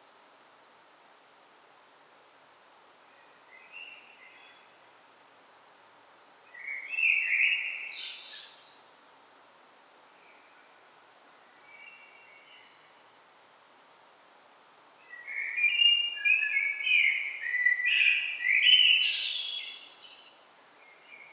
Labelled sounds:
Common Blackbird (Turdus merula)
- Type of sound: song